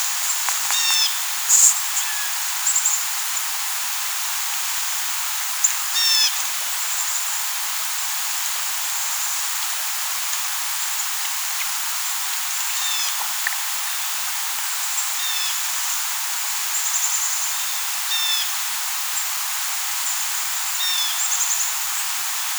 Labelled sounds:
Blue Jay (Cyanocitta cristata)
- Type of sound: call
- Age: adult
- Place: Fay Lake Road Trail--Watkins Lake State Park, Norvell Township, Jackson County, Michigan, United States
- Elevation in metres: 280
- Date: 2024-01-27 11:12
- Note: Recorded with Samsung Galaxy S20 phone using Merlin app; edited and amplified with Audacity